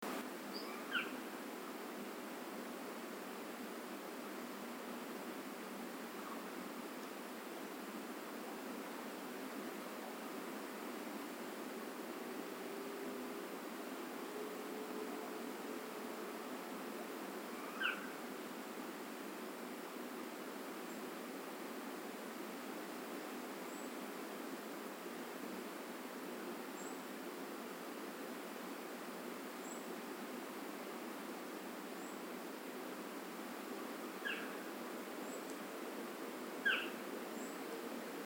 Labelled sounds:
Black Woodpecker (Dryocopus martius)
- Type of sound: call
- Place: Augsburg, Siebentischwald, east of past Behringer Hof, Germany
- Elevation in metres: 500
- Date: 2017-08-13 15:30
- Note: "call for greet" -- in mixed forest -- sound was trapped ..habi:'TANE.a-TÜ-REWE' ---- this is a 4 days lasting try to record birds in moult -...i fastened my recorder on a little tree, in a seldom of humans entered place in mixed forest -- ...sorry for the 'not so nice' acustis-noise-polution: this is a waterfall of river Lech -- ( ...and cars and train of some km's away routs)